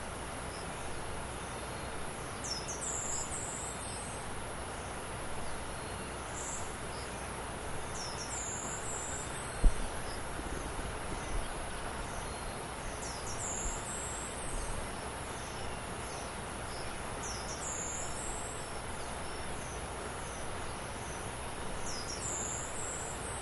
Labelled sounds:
Orange-billed Sparrow (Arremon aurantiirostris)
- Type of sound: song